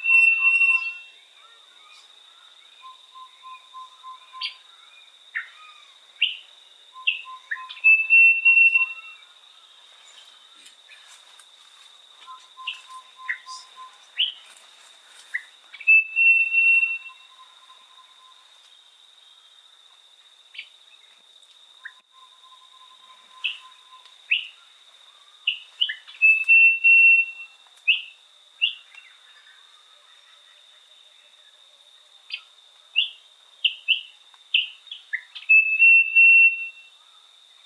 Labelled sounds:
Scaly-breasted Illadopsis (Illadopsis albipectus)